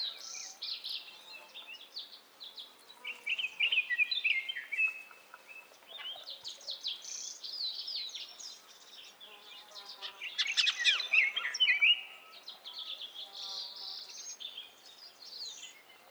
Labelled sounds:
Scott's Oriole (Icterus parisorum)